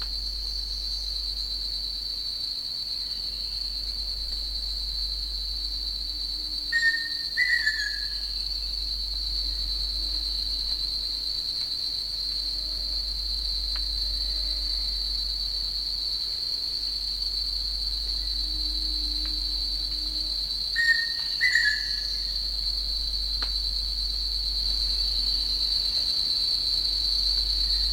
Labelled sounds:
Black-faced Antthrush (Formicarius analis)
- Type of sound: song